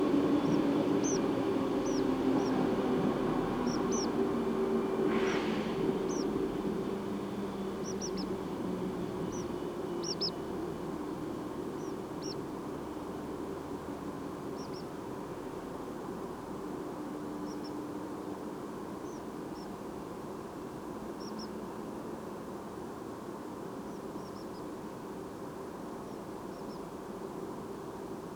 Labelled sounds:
Tree Pipit (Anthus trivialis)
- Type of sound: nocturnal flight call
- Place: Savigny-sur-Orge, Essonne, Île-de-France, France
- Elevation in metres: 80
- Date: 2018-08-18 04:38
- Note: 3 individus